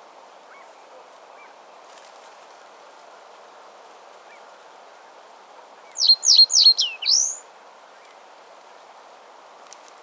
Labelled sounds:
Common Reed Bunting (Emberiza schoeniclus)